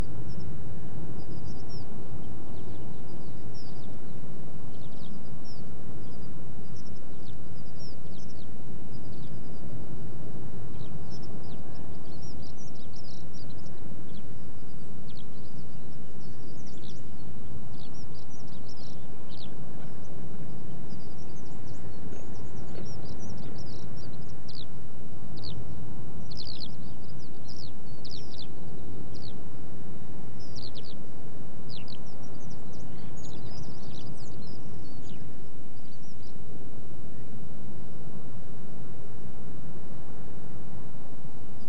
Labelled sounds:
Eurasian Skylark (Alauda arvensis)
- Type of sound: flight call
- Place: Carne, Wexford, County Wexford, Ireland
- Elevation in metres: 0
- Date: 2022-10-08 07:30